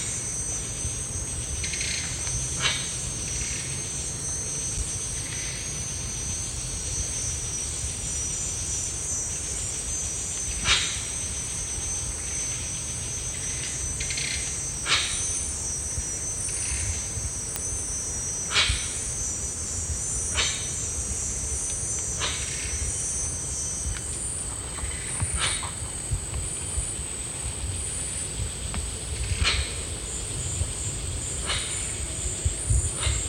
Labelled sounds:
Grey-winged Trumpeter (Psophia crepitans)
- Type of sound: call